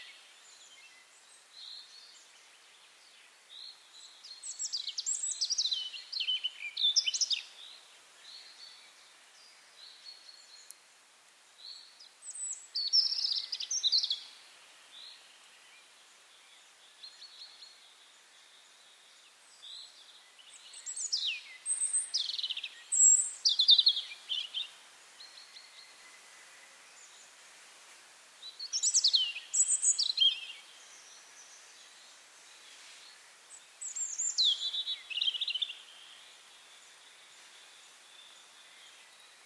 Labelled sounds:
European Robin (Erithacus rubecula)
- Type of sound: song